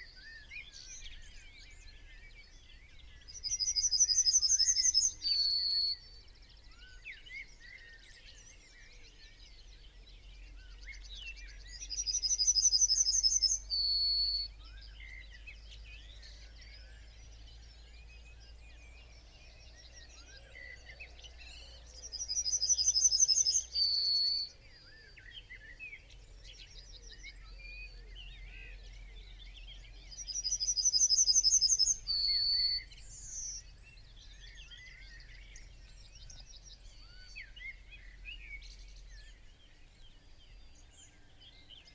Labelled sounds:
Yellowhammer (Emberiza citrinella)